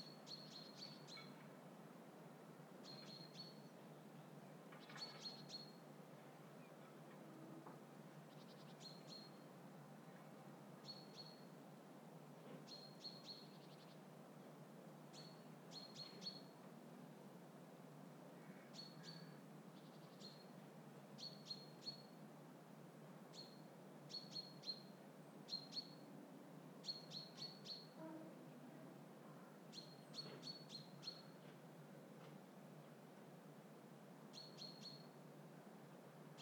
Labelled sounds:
Common Chaffinch (Fringilla coelebs)
- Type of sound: call